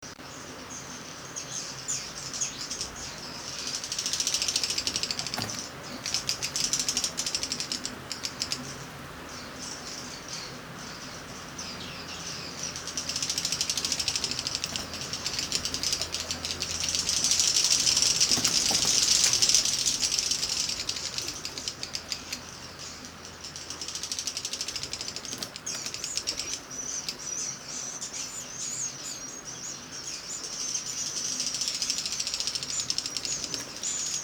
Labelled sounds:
Mascarene Swiftlet (Aerodramus francicus)
- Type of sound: call
- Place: La Plaine des Cafres, Le Tampon, Saint Pierre, France
- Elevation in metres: 2200
- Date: 1998-03-14 16:00
- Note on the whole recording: Colony in cavern